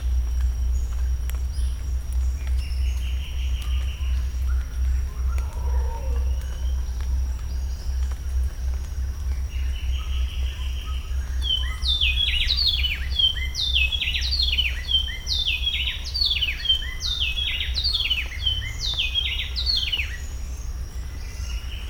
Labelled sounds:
Rufous-breasted Wren (Pheugopedius rutilus)
- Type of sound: song